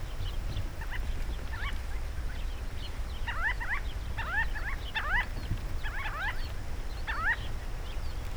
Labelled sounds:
Gull-billed Tern (Gelochelidon nilotica)
- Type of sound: flight call
- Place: Mas d'Agon, Camargue, France
- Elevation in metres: 0
- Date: 2023-07-23 10:00